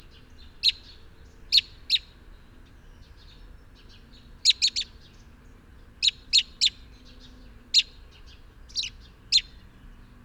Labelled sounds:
American Robin (Turdus migratorius)
- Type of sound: call, song
- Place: Lomas de Bezares Miguel Hidalgo Mexico city, Mexico
- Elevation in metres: 2500
- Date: 2018-01-07 07:30